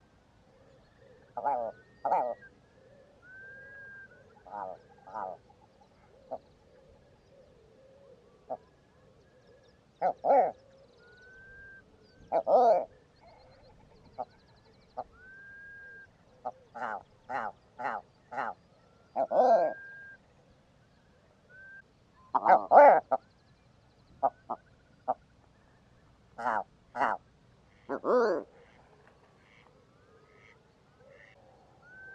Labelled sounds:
Willow Ptarmigan (Lagopus lagopus)
- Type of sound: call
- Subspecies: scotica
- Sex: male
- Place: Northumberland, United Kingdom
- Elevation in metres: 340
- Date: 2016-04-15 05:30
- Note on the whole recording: very close interaction between 2 males at grit point, then take off; mics within 30cm